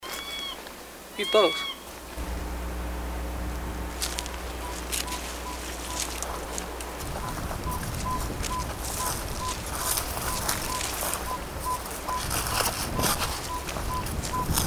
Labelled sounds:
Unspotted Saw-whet Owl (Aegolius ridgwayi)
- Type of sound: call, song
- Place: Volcan Irazu National Park, Costa Rica
- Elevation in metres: 3400
- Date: 2014-01-06 21:30